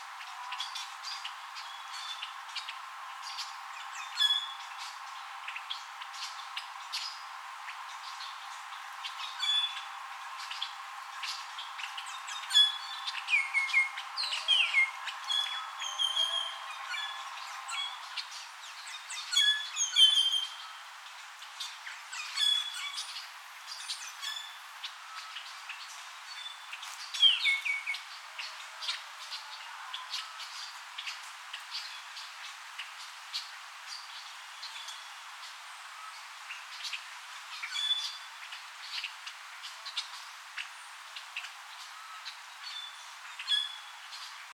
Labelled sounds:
Greater Antillean Grackle (Quiscalus niger)